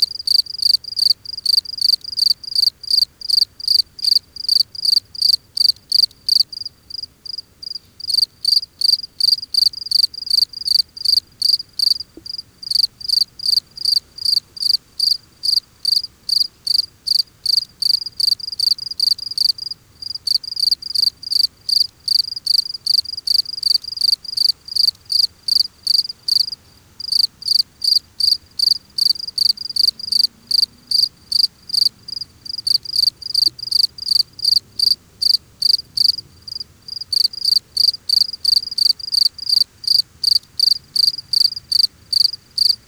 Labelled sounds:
Field Cricket (Gryllus campestris)
- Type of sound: calling song